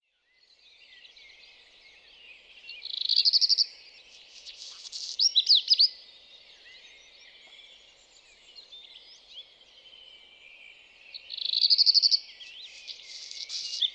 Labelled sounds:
Black Redstart (Phoenicurus ochruros)
- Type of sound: song
- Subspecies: gibraltariensis
- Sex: male
- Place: Vallunga, Selva, Trentino-South Tyrol, Italy
- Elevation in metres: 1700
- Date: 2022-06-22 05:00